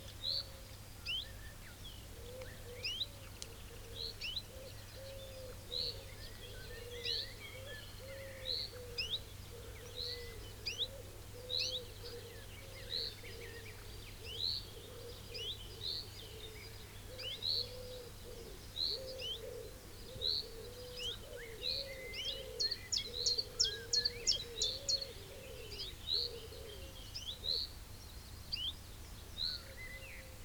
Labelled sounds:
Common Chiffchaff (Phylloscopus collybita)
- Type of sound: call, song
- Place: Ryedale District (near Helperthorpe), North Yorkshire, England, United Kingdom
- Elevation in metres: 80
- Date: 2016-06-09 05:05
- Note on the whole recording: Chiffchaff calls and song ... not filtered ... lavalier mics on T bar ... recorded close to nest site ... time edited ... both birds present ... background noise